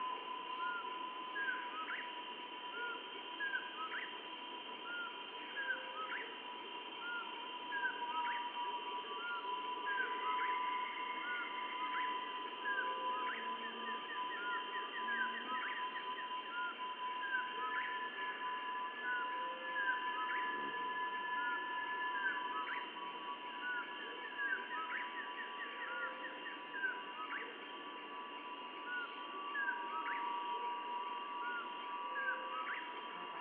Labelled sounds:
Large-headed Flatbill (Ramphotrigon megacephalum)
- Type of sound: call, dawn song
- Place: Orquidea del Manu, Abuná, Departamento de Pando, Bolivia
- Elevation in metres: 140
- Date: 2021-10-03 05:53